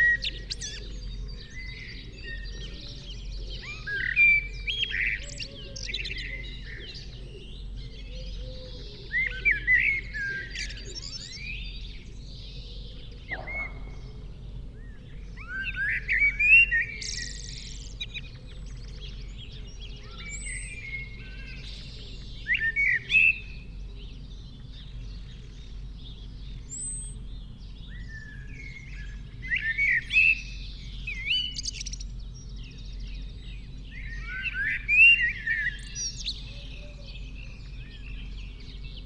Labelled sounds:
Common Blackbird (Turdus merula)
- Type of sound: song